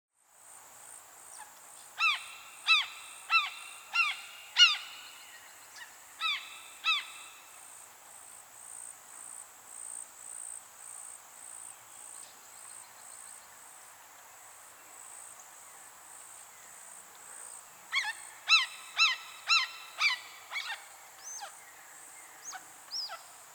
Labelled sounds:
Red-shouldered Hawk (Buteo lineatus)
- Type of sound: flight call
- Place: Tosohatchee Wildlife Management Area, Orange County, Florida, United States
- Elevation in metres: 10
- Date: 2014-03-04 10:57
- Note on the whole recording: perhaps a flight display by a male? The recording starts with a bird flying high and calling. At 0:30 the bird dives while calling. I lose sight of it until 0:59 when it is calling (I presume it's the same bird) and soaring high towards the second more distant calling bird (I didn't see the second calling bird)